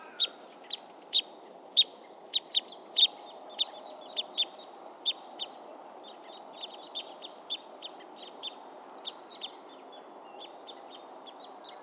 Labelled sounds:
Parrot Crossbill (Loxia pytyopsittacus)
- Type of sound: call, flight call
- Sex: female, male
- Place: Hörnefors, Umeå, Västerbottens län, Sweden
- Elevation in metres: 10
- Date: 2018-10-16 08:00